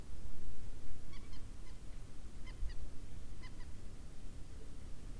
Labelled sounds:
Common Moorhen (Gallinula chloropus)
- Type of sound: nocturnal flight call
- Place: North Leigh, Oxfordshire, United Kingdom
- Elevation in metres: 140
- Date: 2020-04-17 02:30